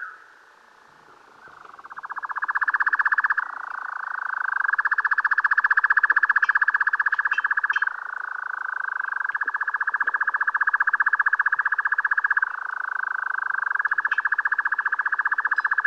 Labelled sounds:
Square-tailed Nightjar (Caprimulgus fossii)
- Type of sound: song